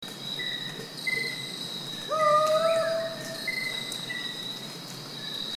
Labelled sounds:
Tawny-browed Owl (Pulsatrix koeniswaldiana)
- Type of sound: alarm call
- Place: RPPN Estação Veracel, Porto Seguro, Bahia, Brazil
- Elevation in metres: 90
- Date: 2015-08-25 19:00